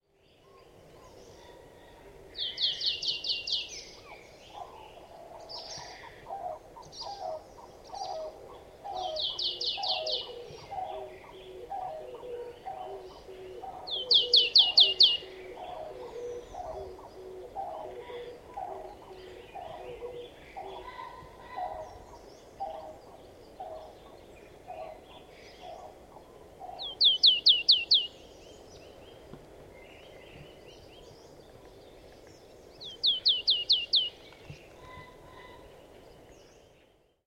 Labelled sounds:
Marsh Tit (Poecile palustris)
- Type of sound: song
- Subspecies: brevirostris
- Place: Muraviovka Park, Russian Federation
- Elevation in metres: 120
- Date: 2016-05-13 07:40